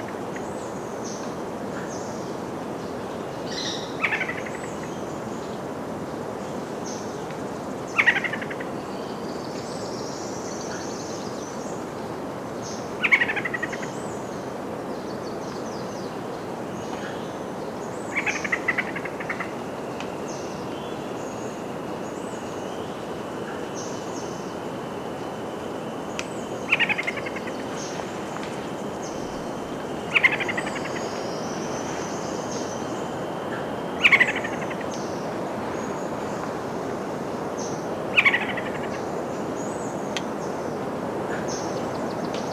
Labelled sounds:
Golden-headed Quetzal (Pharomachrus auriceps)
- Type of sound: call